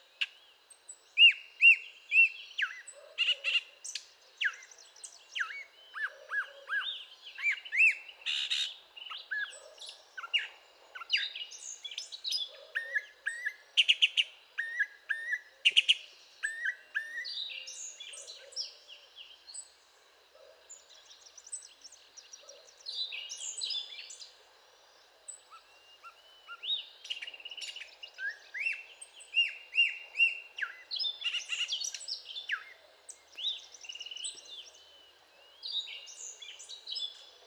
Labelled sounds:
Ocellated Thrasher (Toxostoma ocellatum)